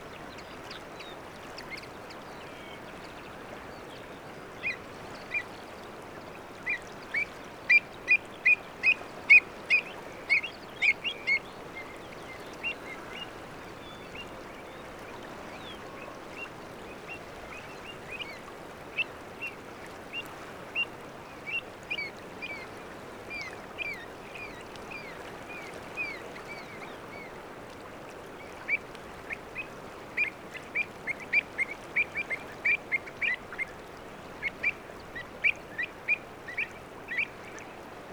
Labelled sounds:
Pied Avocet (Recurvirostra avosetta)
- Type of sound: call